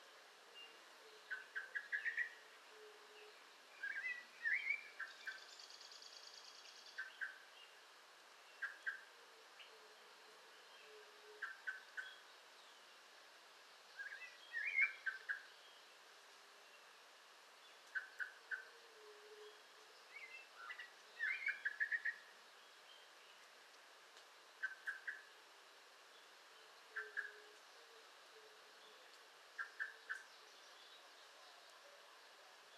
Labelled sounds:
Rufous-backed Thrush (Turdus rufopalliatus)